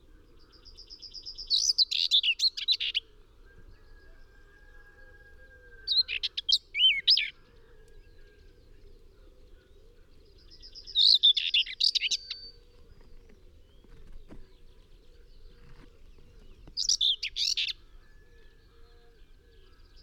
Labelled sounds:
Common Whitethroat (Curruca communis)
- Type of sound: song